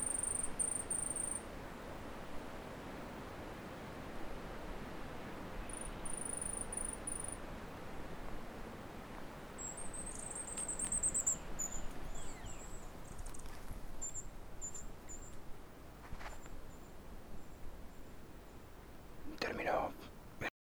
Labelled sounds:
Gilded Sapphire (Hylocharis chrysura)
- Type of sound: song